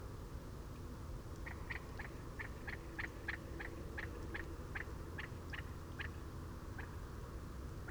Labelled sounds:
Common Moorhen (Gallinula chloropus)
- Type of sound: nocturnal flight call
- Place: Saint-Junien, Haute-Vienne, Nouvelle-Aquitaine, France
- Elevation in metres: 220
- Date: 2022-03-30 21:44